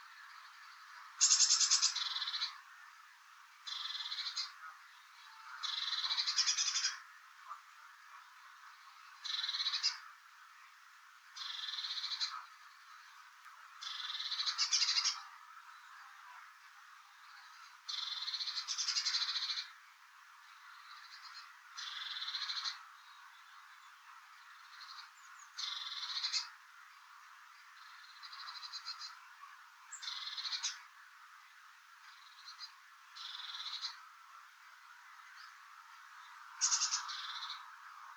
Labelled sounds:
Eurasian Blue Tit (Cyanistes caeruleus)
- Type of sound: call
- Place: Maarssen, Maarssen, Utrecht, Netherlands
- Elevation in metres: 0
- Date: 2017-09-24 16:00